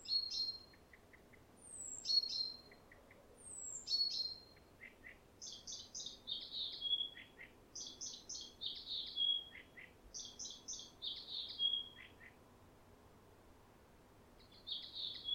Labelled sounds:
Blyth's Reed Warbler (Acrocephalus dumetorum)
- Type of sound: song